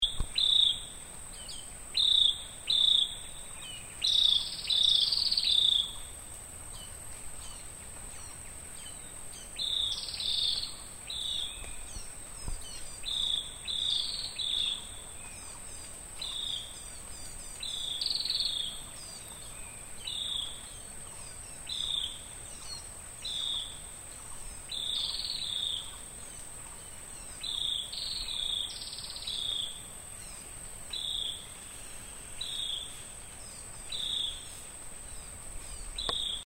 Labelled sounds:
Dark-necked Tailorbird (Orthotomus atrogularis)
- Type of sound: call
- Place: Garbhanga Reserve Forest, Guwahati, Kamrup, Assam, India
- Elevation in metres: 140
- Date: 2019-07-14 02:00